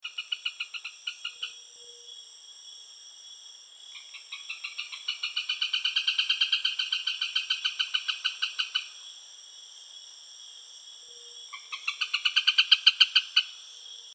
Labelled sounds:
Rufous Hornero (Furnarius rufus)
- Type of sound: alarm call
- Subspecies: commersoni
- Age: adult
- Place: Laney Rickman Nature Reserve, Beni Department, Bolivia
- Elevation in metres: 150
- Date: 2021-11-09 08:38
- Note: perhaps functioning as an alarm call